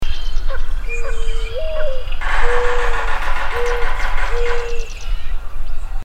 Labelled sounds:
Mourning Dove (Zenaida macroura)
- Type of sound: song
- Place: 3 km south of Fishing Lake, SK, Canada
- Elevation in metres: 3
- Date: 2013-05-16 07:14